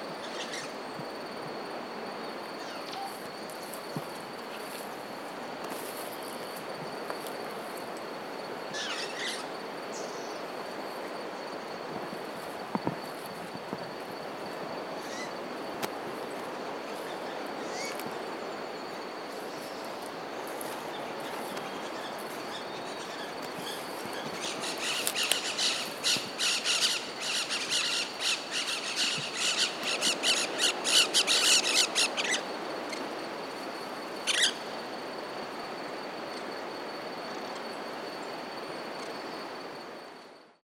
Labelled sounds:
White-breasted Parakeet (Pyrrhura albipectus)